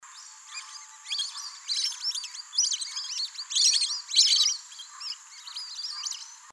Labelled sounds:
Lesser Whistling Duck (Dendrocygna javanica)
- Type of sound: flight call
- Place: Goncoi, Aldona, Bardez, Goa, India
- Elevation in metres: 20
- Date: 2014-05-18 19:17